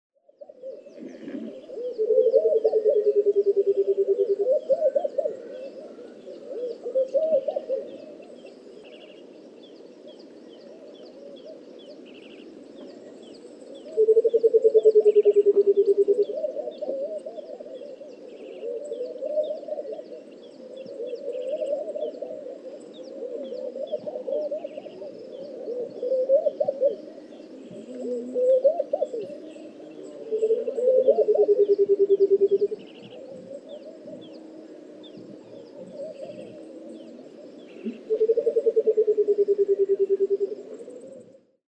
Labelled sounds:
Burchell's Coucal (Centropus burchellii)
- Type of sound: song
- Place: Punda Maria area, Kruger National Park, Limpopo, South Africa
- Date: 2013-02-08 07:00